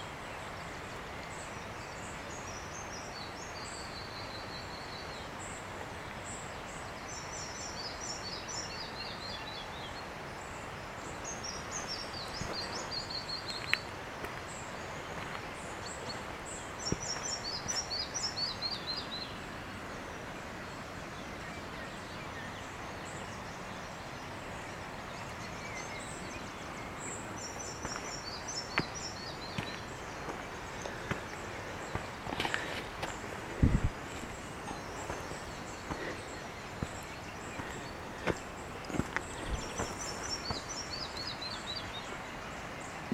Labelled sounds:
Red-breasted Flycatcher (Ficedula parva)